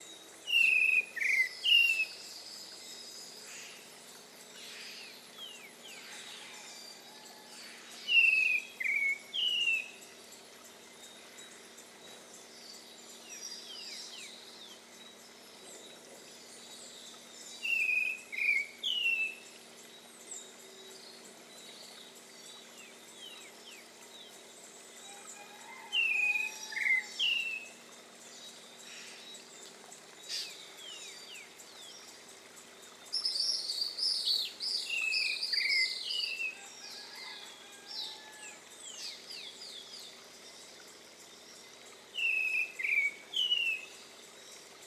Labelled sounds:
Grey Trembler (Cinclocerthia gutturalis)
- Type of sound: song
- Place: Balata, Gros Islet, St Lucia
- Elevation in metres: 40
- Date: 2005-07-13 06:30